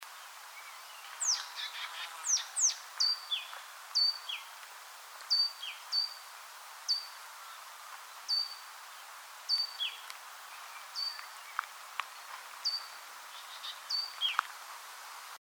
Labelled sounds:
Great Tit (Parus major)
- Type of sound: song
- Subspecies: aphrodite
- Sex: male
- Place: Troodos Mountains, Cyprus
- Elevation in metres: 1200
- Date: 2022-04-23 14:30